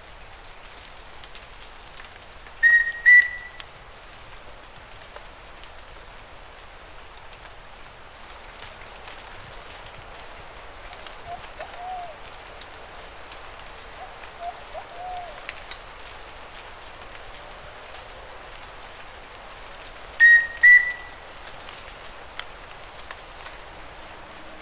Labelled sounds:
Rufous-breasted Antthrush (Formicarius rufipectus)